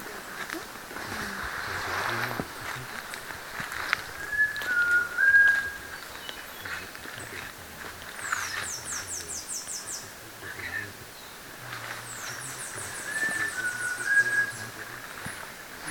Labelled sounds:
Montane Woodcreeper (Lepidocolaptes lacrymiger)
- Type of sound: song